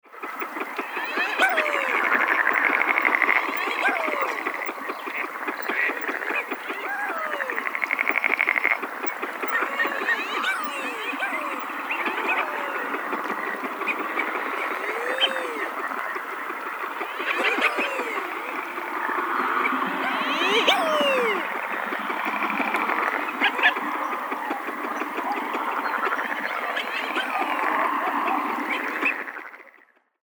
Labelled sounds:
Common Pochard (Aythya ferina)
- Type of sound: call, song
- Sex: female, male
- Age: adult
- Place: Gmina Cyców, łęczyński, Lubelskie, Poland
- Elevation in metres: 170
- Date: 2020-05-01 01:00
- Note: Group of males displaying to the females